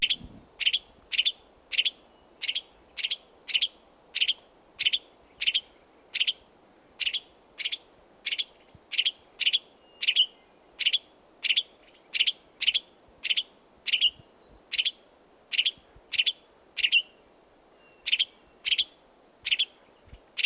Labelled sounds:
Western Tanager (Piranga ludoviciana)
- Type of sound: call
- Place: Prescott National Forest (near Prescott), Yavapai, Arizona, United States
- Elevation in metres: 1700
- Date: 2013-05-01 18:30
- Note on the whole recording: This bird vocalized for over 20 minutes from the same perch 50 feet up in a Doug-fir!